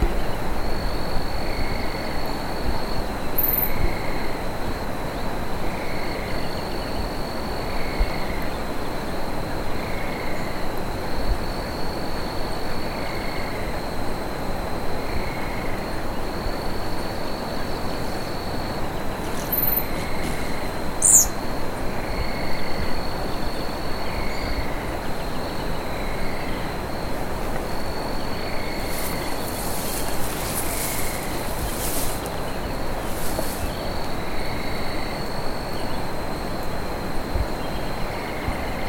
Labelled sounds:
Stiles's Tapaculo (Scytalopus stilesi)
- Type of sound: song
- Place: Vereda la Concepcion, Angostura, Antioquia, Colombia
- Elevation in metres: 1900
- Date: 2016-04-08 16:30
- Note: One individual heard on forest interior of montane forest hidden in tangled vegetation and thickets. Recording distance was 12 meters or more. some amplification (2 db)